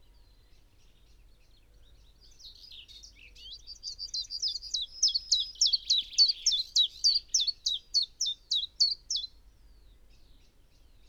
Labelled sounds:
Common Chiffchaff (Phylloscopus collybita)